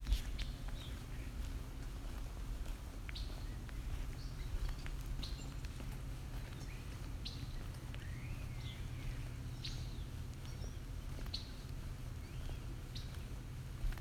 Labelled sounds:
Dickcissel (Spiza americana)
- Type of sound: call
- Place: Avalon, Los Angeles County, California, United States
- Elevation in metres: 30
- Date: 2023-10-22 08:00